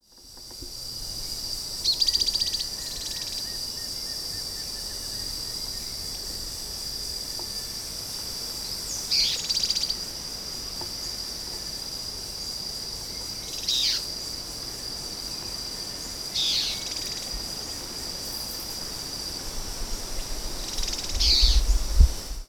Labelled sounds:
Bertoni's Antbird (Drymophila rubricollis)
- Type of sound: alarm call, call
- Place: Pque Urugua-í, Paraje María Soledad, Misiones, Argentina
- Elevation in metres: 360
- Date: 2014-10-22 08:30
- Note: Voces de llamada o alarma, desde una mata de Ch. ramossissima. PP Uruguaí, sendero Timbó. Selva Atlántica Interior